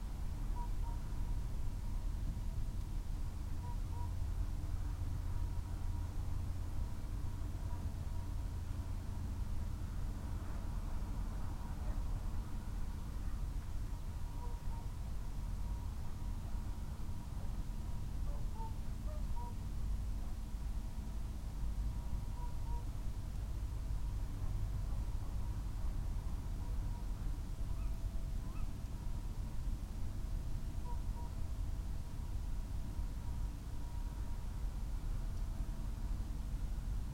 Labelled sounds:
Whooper Swan (Cygnus cygnus)